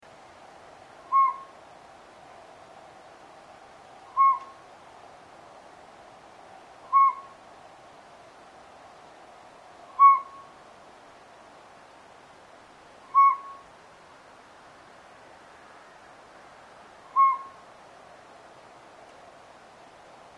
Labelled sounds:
Northern Pygmy Owl (Glaucidium californicum)
- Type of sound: call
- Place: Qualicum Beach, British Columbia, Canada
- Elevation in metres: 70
- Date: 2014-12-26 16:46